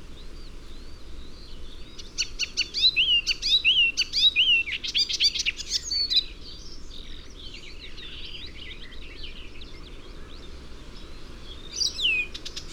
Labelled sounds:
Icterine Warbler (Hippolais icterina)
- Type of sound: song